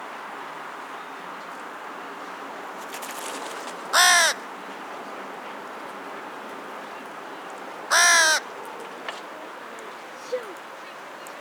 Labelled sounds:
Carrion Crow (Corvus corone)
- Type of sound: begging call
- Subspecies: corone
- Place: Jardin des Plantes, Paris, Île-de-France, France
- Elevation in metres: 40
- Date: 2019-05-18 12:30
- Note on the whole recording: Bird with a broken wing (dubbed 'Vic') calling for the recordist's attention amongst ~30 crows begging for food in a picnic area of the park where they all roost (a picture of Vic in action) Background noise: heavy traffic, police sirens, children playing and crows walking near the mic Distance: 2-5m (Vic is walking about) Equipment: Tascam DR-100MKIII + Sennheiser ME66/K6 + Rycote Super Softie Edits: -6dB high-pass filter at 500Hz